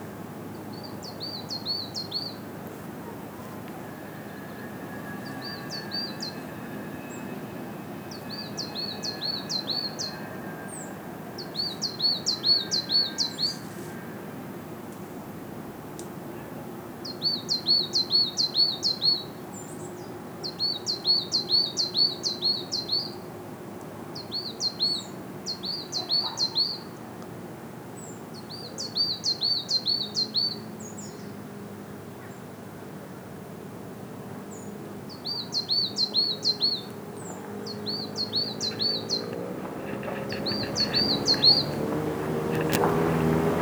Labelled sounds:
Coal Tit (Periparus ater)
- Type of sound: song
- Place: Listvyanka, Irkutsky District, Irkutskaya oblast', Russian Federation
- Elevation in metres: 500
- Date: 2017-06-15 15:30